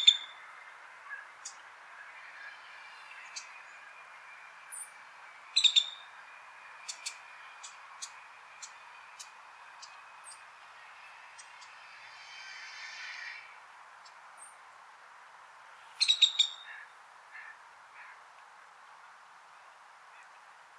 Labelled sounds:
Virginia Rail (Rallus limicola)
- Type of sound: call